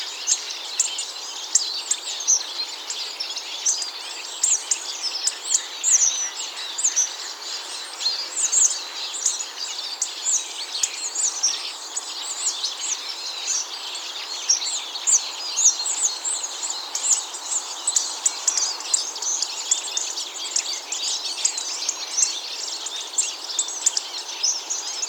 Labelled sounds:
Hawfinch (Coccothraustes coccothraustes)
- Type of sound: call, flight call
- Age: adult
- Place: Hundsbühel, Thüringen, Walgau, Vorarlberg, Austria
- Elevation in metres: 700
- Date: 2021-02-07 09:05